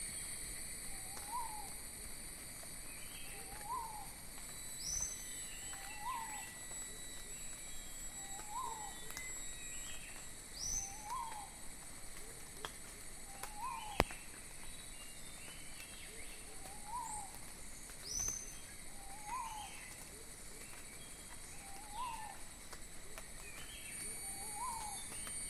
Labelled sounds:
Tuxtla Quail-Dove (Zentrygon carrikeri)
- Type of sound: song
- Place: Ruiz Cortines, Los Tuxtlas, Veracruz, Mexico
- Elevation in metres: 1050
- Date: 2010-06-26 7:34